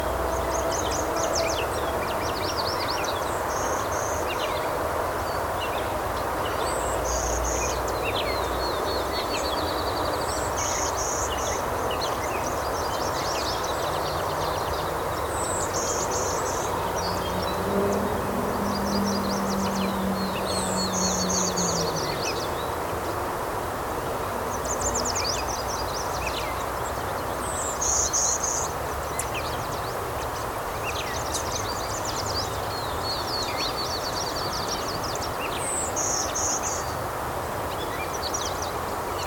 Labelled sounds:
Golden-winged Warbler (Vermivora chrysoptera)
- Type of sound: song
- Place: McMaster Conservation Corridor (near Hamilton), Hamilton Division, Ontario, Canada
- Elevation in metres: 110
- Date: 2019-05-08 05:30
- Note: Unattended recording by a Cornell Swift recorder